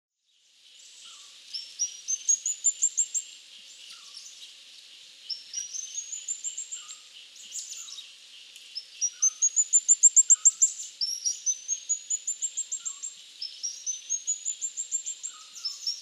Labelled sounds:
Legge's Flowerpecker (Dicaeum vincens)